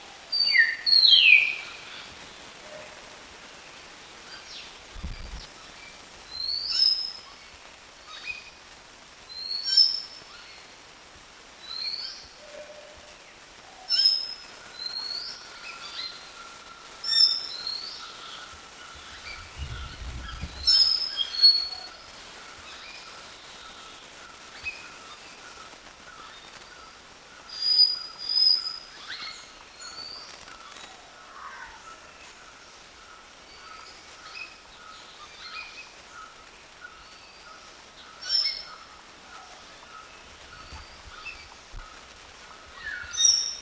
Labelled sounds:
Southern Hill Myna (Gracula indica)
- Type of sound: song